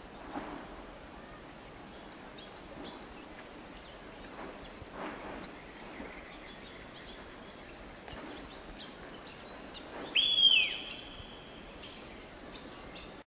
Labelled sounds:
Grey-lined Hawk (Buteo nitidus)